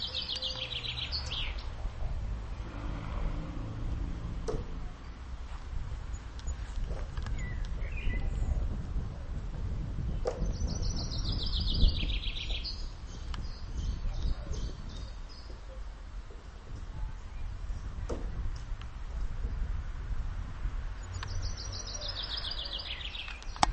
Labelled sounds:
Common Chaffinch (Fringilla coelebs)
- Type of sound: song
- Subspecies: coelebs
- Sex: male
- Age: adult
- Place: Gmina Kęty (near Kęty), Powiat oświęcimski, Małopolskie, Poland
- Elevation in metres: 280
- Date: 2021-05-14 13:30